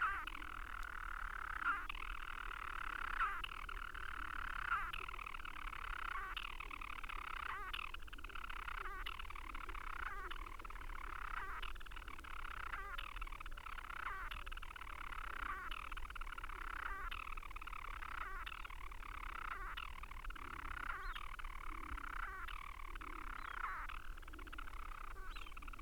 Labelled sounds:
European Storm Petrel (Hydrobates pelagicus)
- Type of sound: song